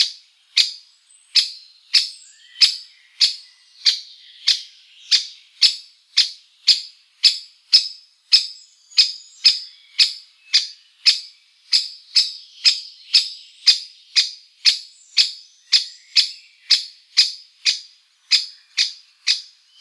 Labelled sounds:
Great Spotted Woodpecker (Dendrocopos major)